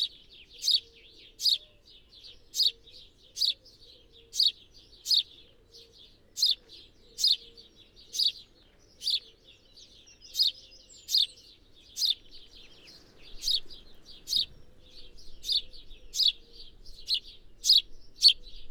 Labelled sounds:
House Sparrow (Passer domesticus)
- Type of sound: call